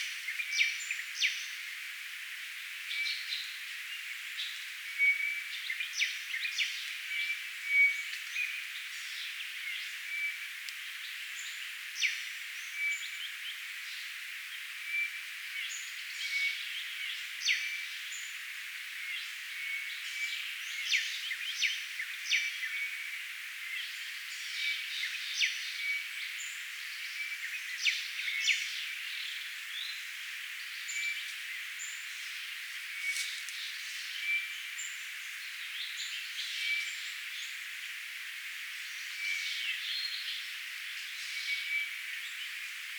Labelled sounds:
Dark Batis (Batis crypta)
- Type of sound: call